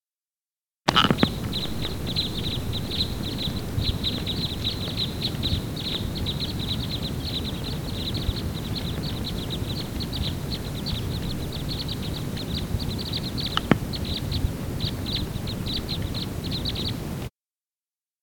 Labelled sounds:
Red Crossbill (Loxia curvirostra)
- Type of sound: flight call
- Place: Monynut Forest, Scottish Borders, Scotland, United Kingdom
- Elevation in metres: 340
- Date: 2006-11-12 10:00